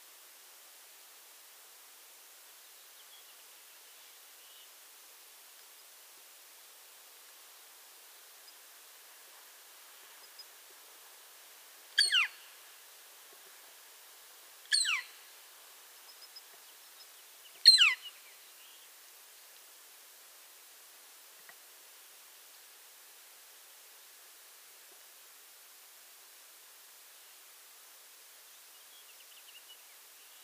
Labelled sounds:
Northern Flicker (Colaptes auratus)
- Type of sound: call